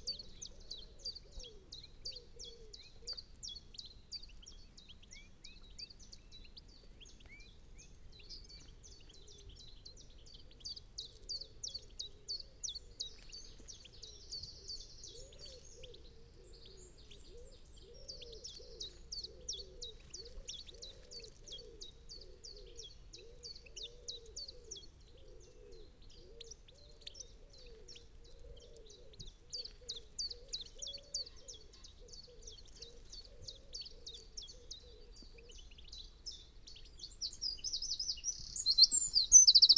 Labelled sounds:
Common Chiffchaff (Phylloscopus collybita)
- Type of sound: song